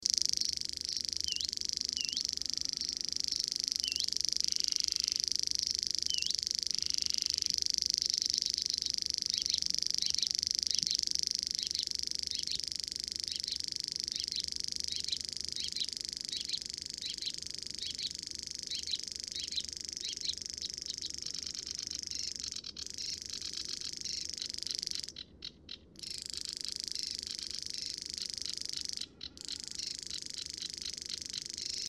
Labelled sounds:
Common Grasshopper Warbler (Locustella naevia)
- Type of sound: song
- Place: Voksa, Møre og Romsdal, Norway
- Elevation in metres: 6
- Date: 2013-05-19